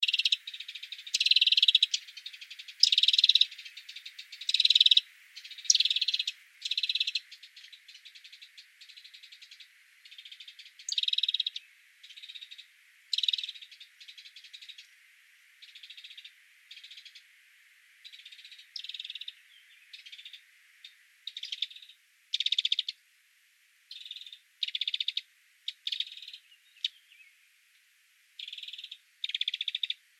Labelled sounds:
Mountain Wren (Troglodytes solstitialis)
- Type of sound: call
- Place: Zamora-Chinchipe: Tapichalaca reserve, Ecuador
- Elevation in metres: 2500
- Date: 2015-07-18 09:30